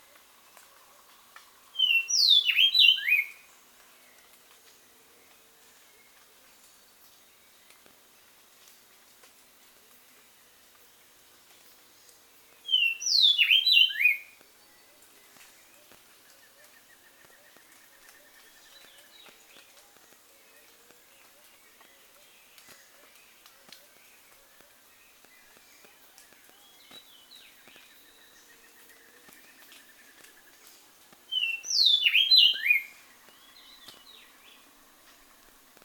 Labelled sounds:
Spot-breasted Wren (Pheugopedius maculipectus)
- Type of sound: song
- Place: Caves Branch, Cayo District, Belize
- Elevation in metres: 70
- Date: 2022-07-09 08:00